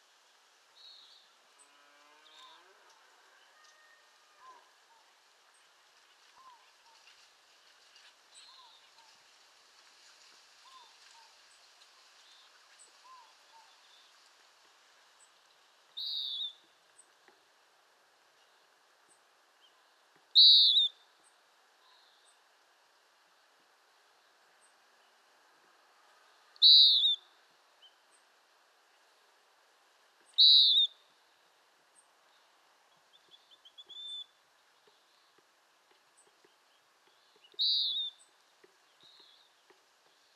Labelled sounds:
Western Wood Pewee (Contopus sordidulus)